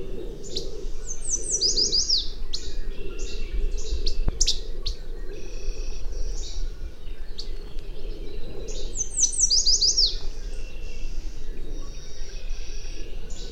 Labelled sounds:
Least Flycatcher (Empidonax minimus)
- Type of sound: call